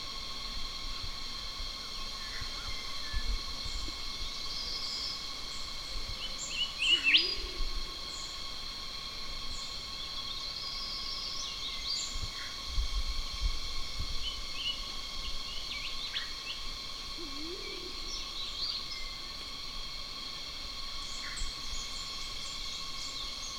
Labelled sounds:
Yellow-throated Whistler (Pachycephala macrorhyncha)
- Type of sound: song